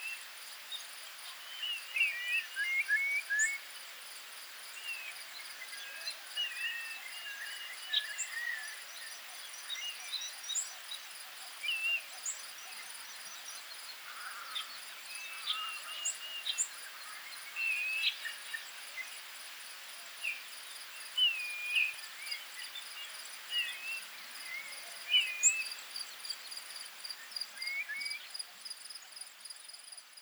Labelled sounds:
Grey Plover (Pluvialis squatarola)
- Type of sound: call